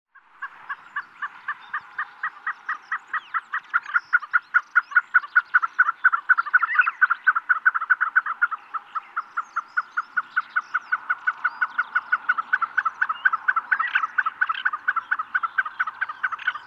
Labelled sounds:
Przevalski's Partridge (Alectoris magna)
- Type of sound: song
- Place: Mountains near Chaka, Qinghai, China
- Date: 2019-07-09 08:00